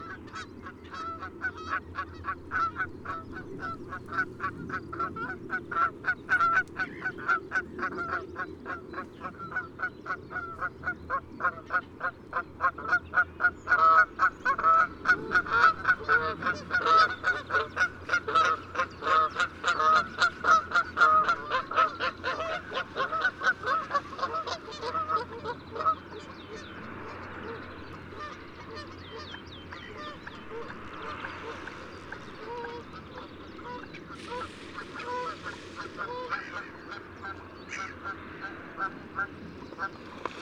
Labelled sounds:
Canada Goose (Branta canadensis)
- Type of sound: alarm call, call, flight call
- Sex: female, male
- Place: Fareham District (near Warsash), Hampshire, England, United Kingdom
- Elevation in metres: 0
- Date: 2014-04-02 07:36
- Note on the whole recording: Canada goose soundscape ... high pass filter used ... parabolic ... noisy background ... two pairs in dispute